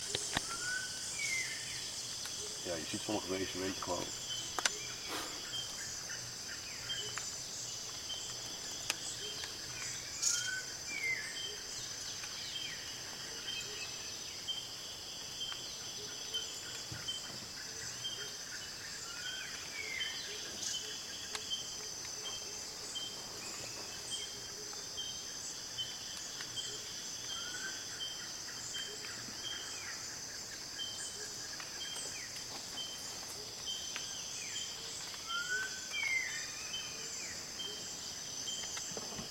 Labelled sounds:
White-tailed Alethe (Alethe diademata)
- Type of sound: song
- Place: Kakum NP (walkway), Ghana
- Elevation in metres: 220
- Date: 2017-11-24 08:50
- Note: A 2 note version. From forest floor below canopy platform. With human voice in beginning of recording. Yellow-billed Barbet in background